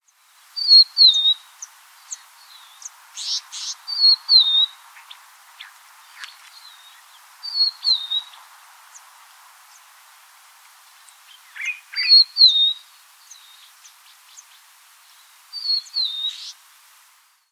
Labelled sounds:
Rufous-naped Lark (Mirafra africana)
- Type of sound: song
- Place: Port Alfred, Western District, Eastern Cape, South Africa
- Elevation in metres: 0
- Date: 2016-08-06 08:42
- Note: Single bird singing from the top of a small tree